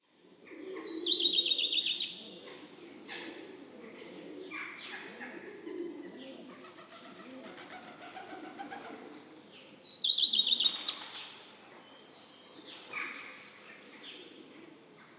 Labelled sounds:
Common Redstart (Phoenicurus phoenicurus)
- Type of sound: mimicry/imitation, song
- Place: Cordes-sur-Ciel, Tarn, Occitanie, France
- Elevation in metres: 280
- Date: 2020-05-05 07:30
- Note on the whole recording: With imitations of Great Tit, Long-tailed Tit, Common Chaffinch, Black Redstart, European Crested Tit, Common Serin, Common Starling and Blue Tit. High-pass filtered (750Hz, 6dB)